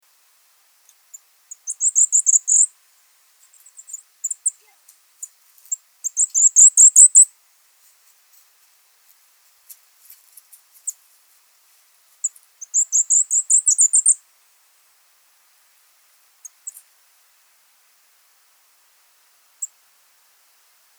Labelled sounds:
Goldcrest (Regulus regulus)
- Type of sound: call
- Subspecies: teneriffae
- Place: Teide NP (la Caldera), Tenerife, Spain
- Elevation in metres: 1200
- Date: 2016-08-02